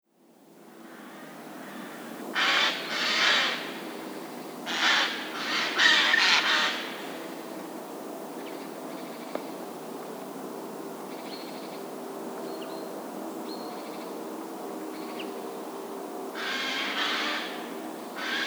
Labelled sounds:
Eurasian Jay (Garrulus glandarius)
- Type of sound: alarm call
- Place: Naturpark Stromberg-Heuchelberg, Baden-Württemberg, Germany
- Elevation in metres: 380
- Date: 2014-11-07
- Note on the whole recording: Alarm calls, reason unknown. Black Woodpecker and Nuthatch calling from roughly same spot. Sunset in mixed forest